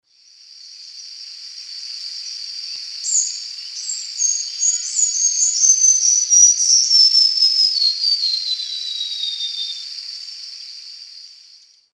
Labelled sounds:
White-rimmed Warbler (Myiothlypis leucoblephara)
- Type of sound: song
- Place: Retiro Sapucai, Caaguazu, Paraguay
- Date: 2002-11-22